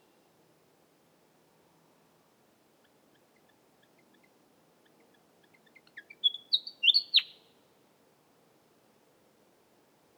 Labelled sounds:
Willie Wagtail (Rhipidura leucophrys)
- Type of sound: song